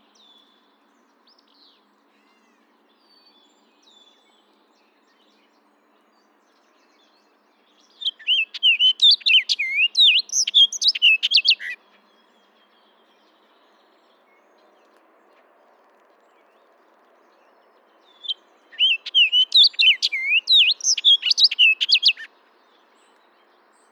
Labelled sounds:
Orchard Oriole (Icterus spurius)
- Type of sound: song